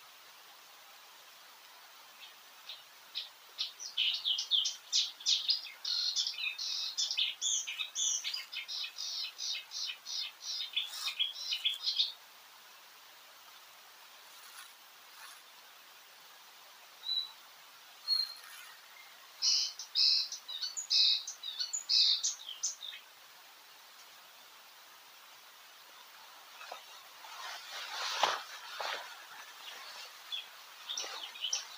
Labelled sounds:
Marsh Warbler (Acrocephalus palustris)
- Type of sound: song